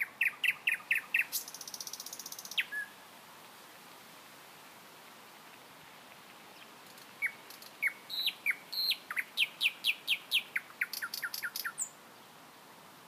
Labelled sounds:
Thrush Nightingale (Luscinia luscinia)
- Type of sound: song